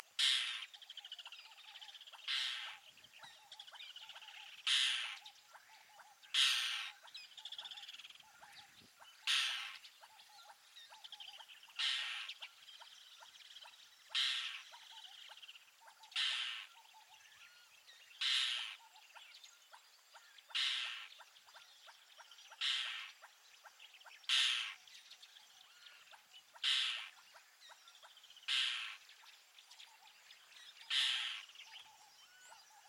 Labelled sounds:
Abyssinian Roller (Coracias abyssinicus)
- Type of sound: call
- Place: Ngalou, Palmarin, Fatick, Senegal
- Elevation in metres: 10
- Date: 2016-08-21 07:30